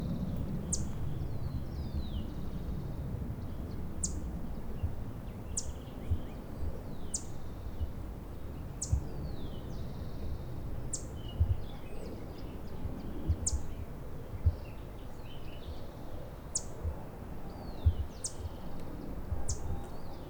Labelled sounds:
American Redstart (Setophaga ruticilla)
- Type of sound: call
- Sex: male
- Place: Humedal Córdoba sector III, Suba, Bogotá, Colombia
- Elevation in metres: 2500
- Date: 2019-01-10 11:00